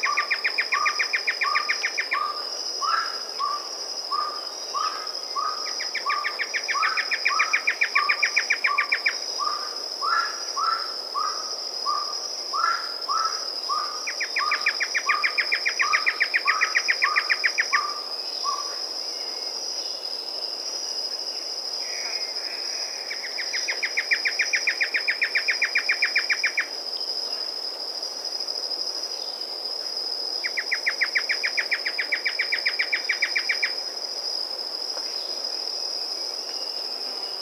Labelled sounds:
Black-hooded Antwren (Formicivora erythronotos)
- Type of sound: song